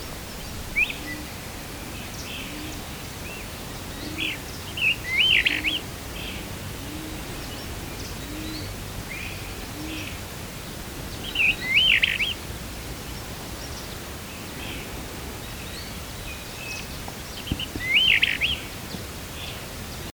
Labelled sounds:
Highland Elaenia (Elaenia obscura)
- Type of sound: dawn song